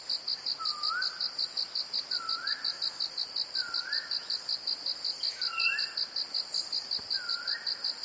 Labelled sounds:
Asian Koel (Eudynamys scolopaceus)
- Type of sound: call
- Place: Mount Wasbila, Pantar Island, Indonesia
- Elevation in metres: 300
- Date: 2009-12-11 08:00